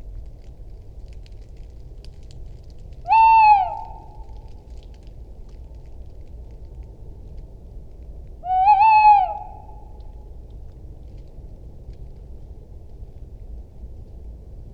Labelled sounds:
Tawny Owl (Strix aluco)
- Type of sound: song